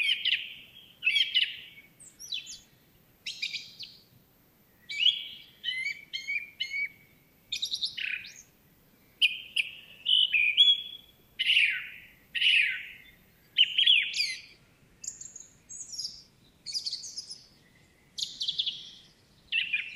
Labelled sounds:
Song Thrush (Turdus philomelos)
- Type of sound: song